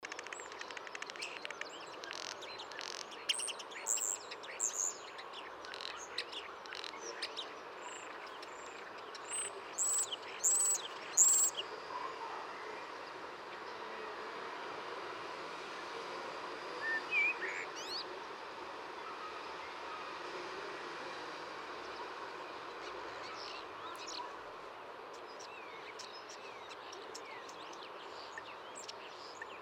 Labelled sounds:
Spotless Starling (Sturnus unicolor)
- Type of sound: song
- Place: Esparreguera, Catalonia, Spain
- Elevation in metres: 240
- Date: 2017-10-29 17:45